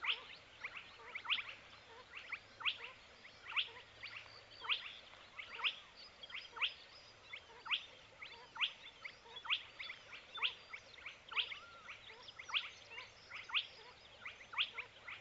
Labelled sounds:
Spotted Crake (Porzana porzana)
- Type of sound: song